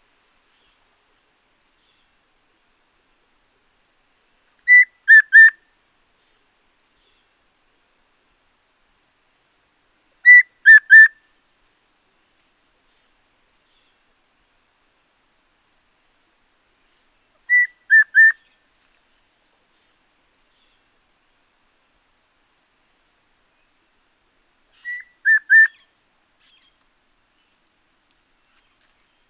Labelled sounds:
Bay Antpitta (Grallaria capitalis)
- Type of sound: song